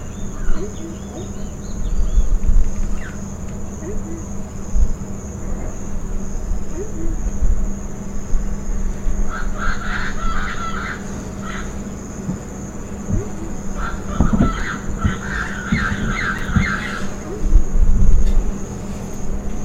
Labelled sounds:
Yellow-crowned Amazon (Amazona ochrocephala)